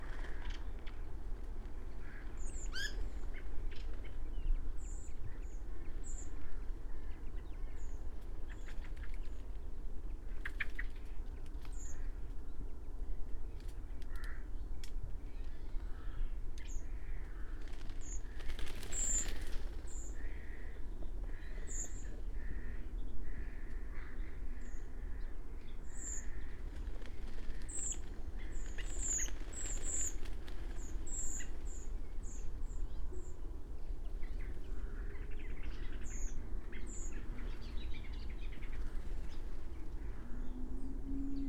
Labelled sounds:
Redwing (Turdus iliacus)
- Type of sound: call, flight call
- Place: Ryedale District (near Helperthorpe), North Yorkshire, England, United Kingdom
- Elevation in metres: 90
- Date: 2016-12-05 07:53